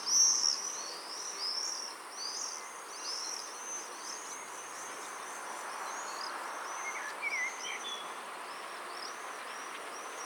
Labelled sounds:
Common Swift (Apus apus)